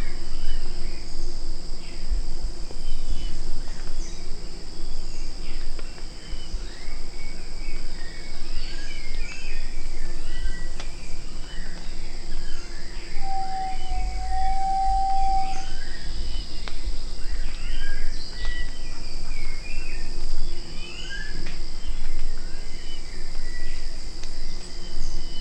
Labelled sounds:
Slaty-breasted Tinamou (Crypturellus boucardi)